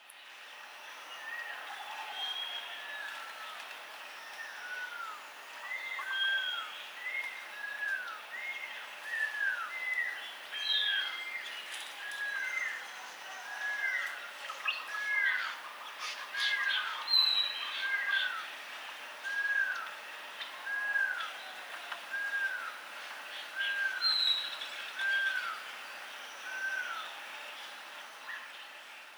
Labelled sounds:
Pearl-spotted Owlet (Glaucidium perlatum)
- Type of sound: song
- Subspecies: perlatum
- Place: Le Firdou, Kolda, Casamance, Senegal
- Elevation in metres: 10
- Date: 2019-05-16 07:00